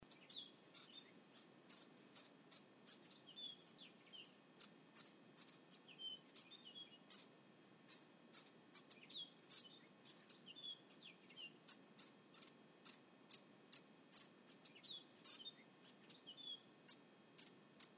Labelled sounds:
Mountain Tailorbird (Phyllergates cucullatus)
- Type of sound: call, song
- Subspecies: batjanensis
- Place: Bacan, nr Mount Sibela Peak, North Maluku, Indonesia
- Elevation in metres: 1530
- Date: 2014-09-12 17:00